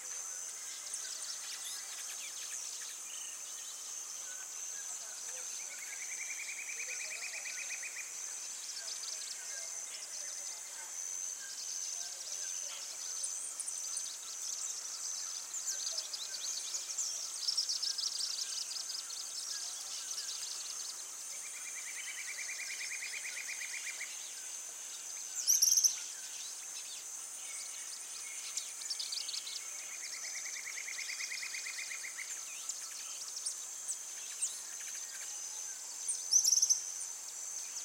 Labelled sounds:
Band-rumped Swift (Chaetura spinicaudus)
- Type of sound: call